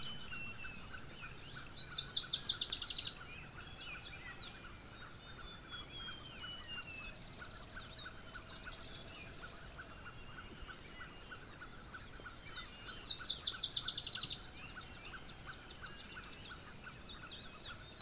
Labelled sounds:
Black-crested Warbler (Myiothlypis nigrocristata)
- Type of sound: song
- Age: adult
- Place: Calacali (near Quito), Metropolitan District of Quito, Pichincha, Ecuador
- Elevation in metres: 2600
- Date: 2023-02-14 05:52
- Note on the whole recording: No modification. Forest with low trees, along a trail